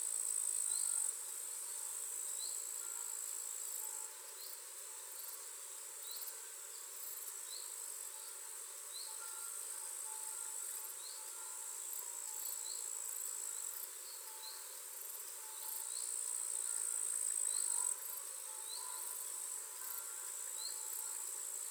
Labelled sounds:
Common Chiffchaff (Phylloscopus collybita)